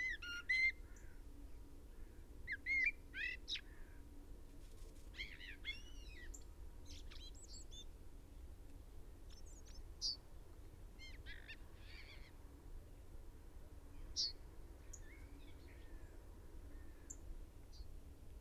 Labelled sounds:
Common Blackbird (Turdus merula)
- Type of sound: song